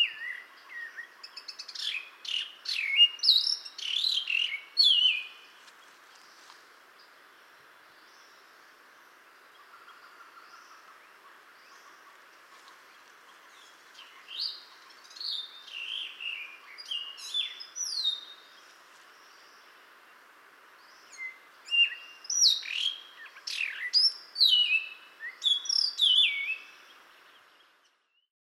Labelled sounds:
Spot-throat (Modulatrix stictigula)
- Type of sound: song